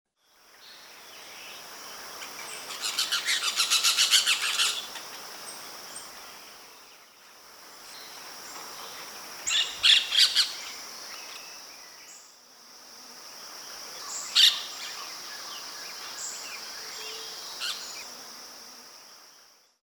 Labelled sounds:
Grey-cheeked Parakeet (Brotogeris pyrrhoptera)
- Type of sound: calls
- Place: Loja: 2 km E of Macará, Ecuador
- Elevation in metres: 550
- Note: Moore et al. 2013: Bird Sounds of Ecuador DVD Perched bird. Intervals shortened